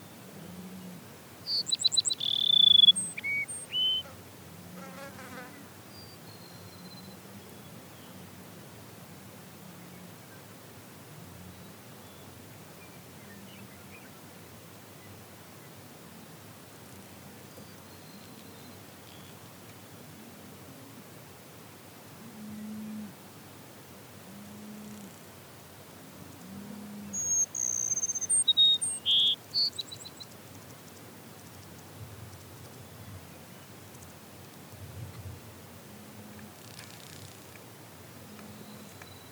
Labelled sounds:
Cassin's Sparrow (Peucaea cassinii)
- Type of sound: song